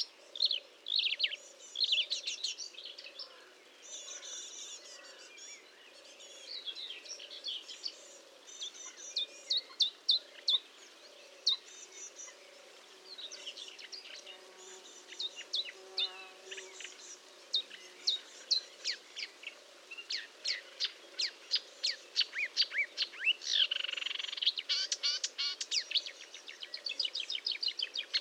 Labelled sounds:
Marsh Warbler (Acrocephalus palustris)
- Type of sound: song